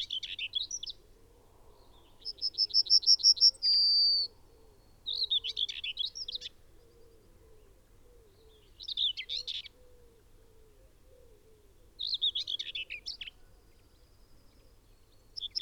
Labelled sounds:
Yellowhammer (Emberiza citrinella)
- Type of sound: song